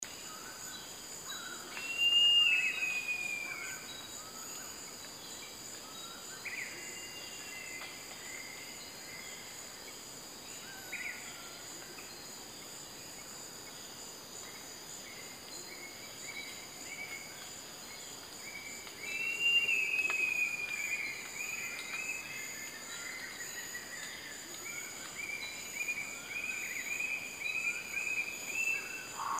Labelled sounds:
Great Jacamar (Jacamerops aureus)
- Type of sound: song
- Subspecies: ridgwayi
- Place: Almeirim/Pará, Brazil
- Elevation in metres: 80
- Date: 2008-08-15 07:00